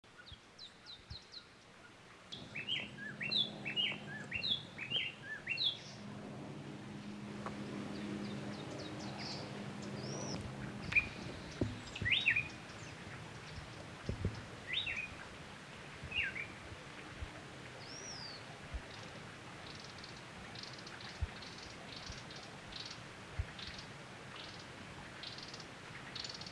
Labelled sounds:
Grey-breasted Wood Wren (Henicorhina leucophrys)
- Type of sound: song
- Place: Fusagasuga, Vereda San Miguel, cerca al nacimiento del rio Chocho, Colombia
- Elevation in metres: 2510
- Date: 2006-12-12 07:00